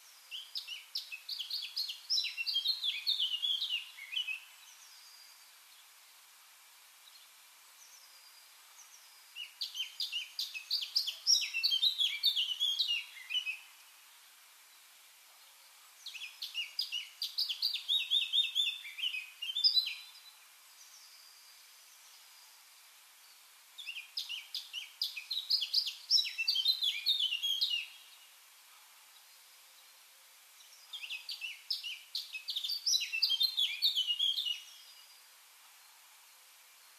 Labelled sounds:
Eurasian Blackcap (Sylvia atricapilla)
- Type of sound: song